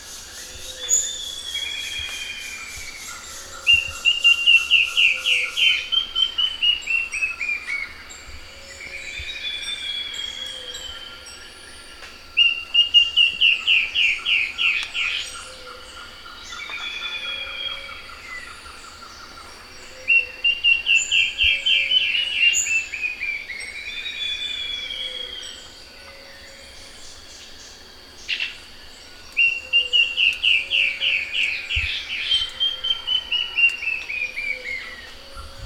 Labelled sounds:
Imeri Warbling Antbird (Hypocnemis flavescens)
- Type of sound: song